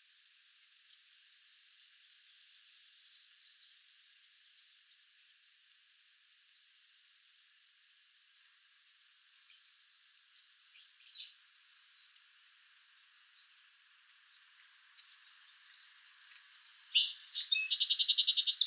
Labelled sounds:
Willow Flycatcher (Empidonax traillii)
- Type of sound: song